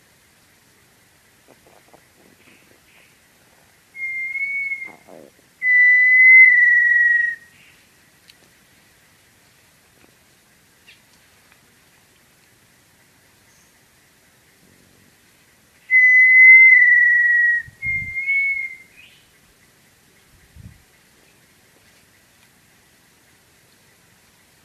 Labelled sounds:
Little Tinamou (Crypturellus soui)
- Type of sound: song